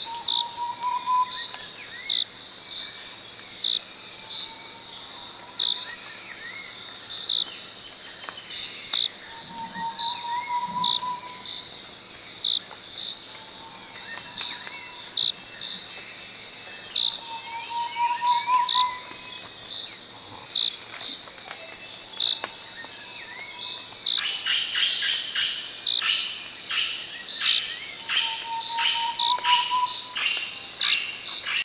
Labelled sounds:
Tapajos Antpitta (Myrmothera subcanescens)
- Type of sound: song